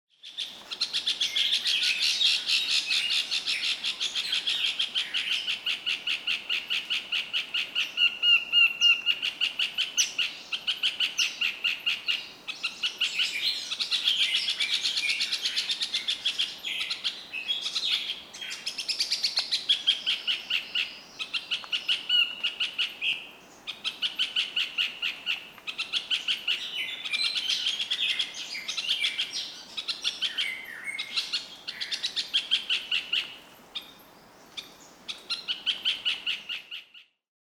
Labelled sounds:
Drongo Fantail (Chaetorhynchus papuensis)
- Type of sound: call
- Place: Bilbilokabip, Ok Tedi headwaters, Western Province, Papua New Guinea
- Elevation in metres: 1775
- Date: 2013-02-18 08:45
- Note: Strong response to playback